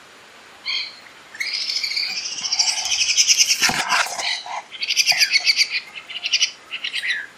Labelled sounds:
Brown-crested Flycatcher (Myiarchus tyrannulus)
- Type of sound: song
- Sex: female, male
- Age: adult
- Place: Goiânia, Goiás, Fazenda Lageado, Brazil
- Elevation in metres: 900
- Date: 2021-07-05 8:06